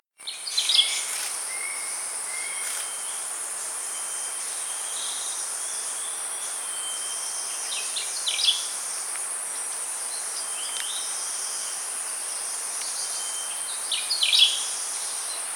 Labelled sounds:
Javan Leafbird (Chloropsis cochinchinensis)